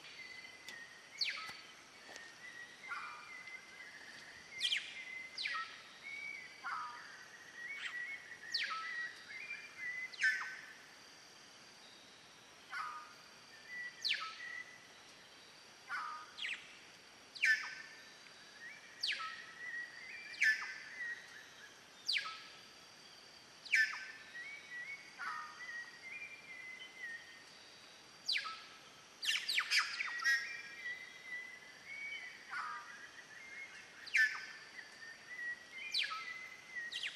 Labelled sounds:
Cocoa Thrush (Turdus fumigatus)
- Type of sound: song
- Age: adult
- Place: Trilha de águas claras - Serra dos Carajás, Pará, Brazil
- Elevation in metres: 400
- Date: 2023-09-09 6:01
- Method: in the hand